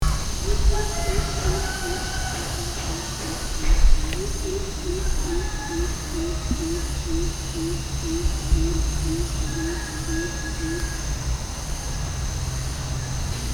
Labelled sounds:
Greater Coucal (Centropus sinensis)
- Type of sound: call
- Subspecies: bubutus
- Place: Ubud Br Sakti Bintang Pari, Bali, Indonesia
- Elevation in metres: 260
- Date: 2013-10-27 10:30
- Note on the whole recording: Two birds calling with different tones in a canyon covered by trees (ricefields nearby)